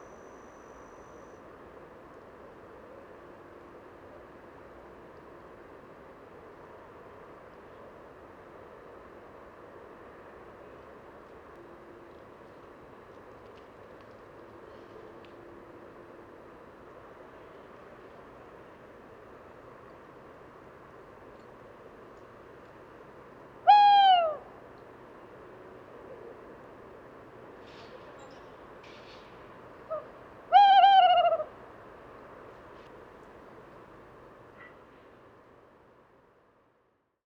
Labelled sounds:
Tawny Owl (Strix aluco)
- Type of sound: song